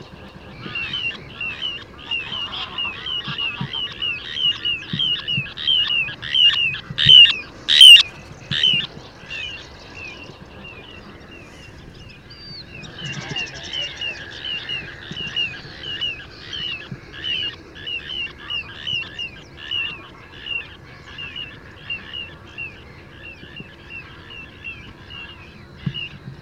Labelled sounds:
Little Ringed Plover (Charadrius dubius)
- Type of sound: flight call
- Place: Haastrecht, Krimpenerwaard, Zuid-Holland, Netherlands
- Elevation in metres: 0
- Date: 2021-05-13 07:30